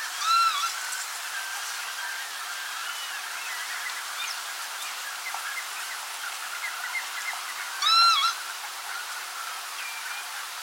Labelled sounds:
Northern Lapwing (Vanellus vanellus)
- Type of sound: call